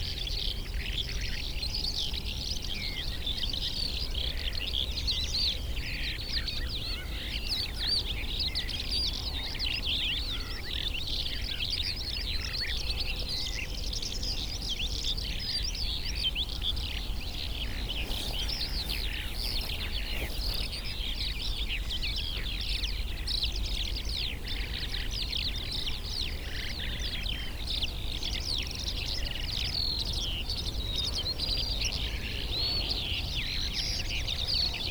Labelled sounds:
Calandra Lark (Melanocorypha calandra)
- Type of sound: song